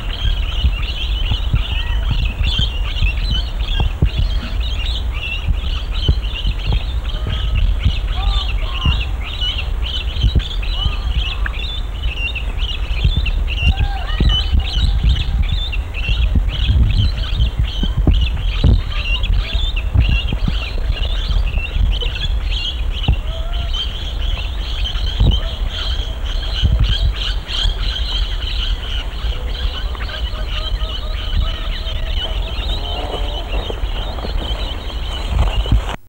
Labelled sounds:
Rusty-faced Parrot (Hapalopsittaca amazonina)
- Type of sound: call
- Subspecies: amazonina
- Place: Morro del Perro, Quebrada Minas, Minas, Encino, Santander, Colombia
- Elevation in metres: 2860
- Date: 2000-10-13
- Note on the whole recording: Original cuts